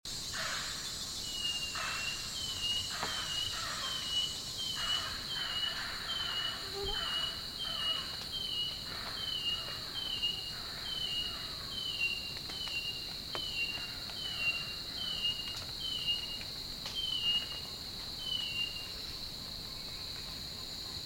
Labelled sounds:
Cinereous Mourner (Laniocera hypopyrra)
- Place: PNN Chiribiquete, sararamano, Colombia
- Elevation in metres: 350
- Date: 2000-01-04